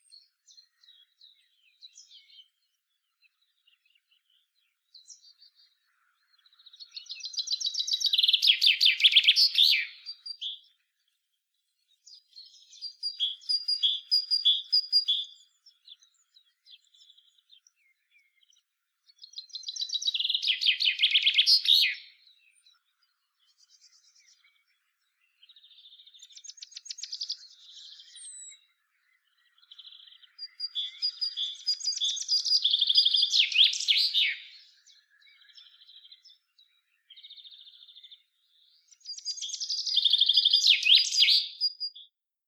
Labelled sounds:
Common Chaffinch (Fringilla coelebs)
- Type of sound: song